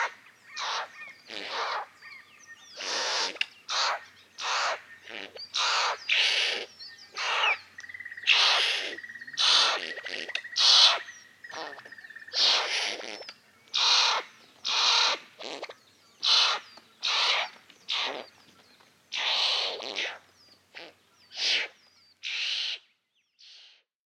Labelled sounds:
Spotted Bowerbird (Chlamydera maculata)